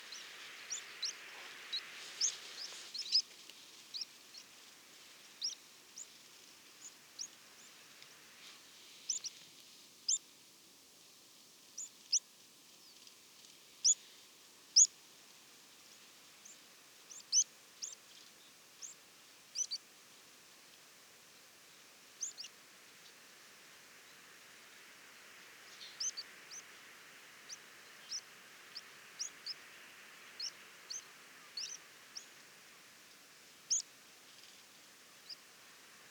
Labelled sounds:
Meadow Pipit (Anthus pratensis)
- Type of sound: flight call
- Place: Arrondissement d'Abbeville (near Fort-Mahon-Plage), Somme, Hauts-de-France, France
- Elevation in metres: 10
- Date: 2023-02-04 14:00